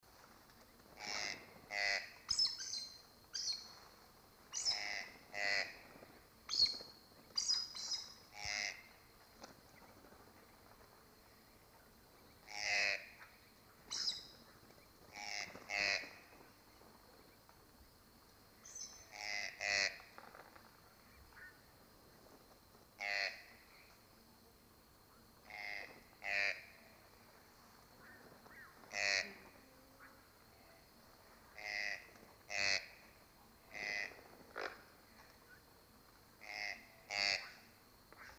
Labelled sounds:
Green-billed Toucan (Ramphastos dicolorus)
- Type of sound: call
- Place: Km 2 (Bosque Encantado), RN Bosque Mbaracayú, Paraguay
- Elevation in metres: 200
- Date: 1996-05-16 9:00
- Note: Grabación sin editar, 2 ejemplares atraídos por voces de alarma de unos 10 Pteroglossus castanotis, en Bosque Alto entre 15-25 m en estrato alto. Al final de la grabación (0:34) también Ramphastos toco. Una parte anterior a esta misma grabación con enfasis en P. castanotis: XC398633